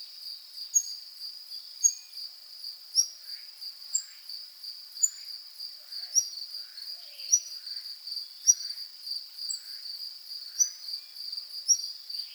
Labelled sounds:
Blue-throated Mountaingem (Lampornis clemenciae)
- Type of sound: song